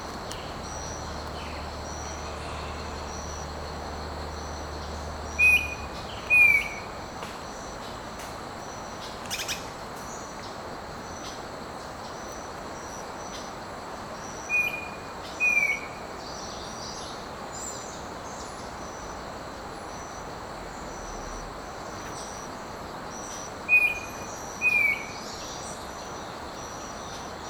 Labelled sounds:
Chestnut-backed Antbird (Poliocrania exsul)
- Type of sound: call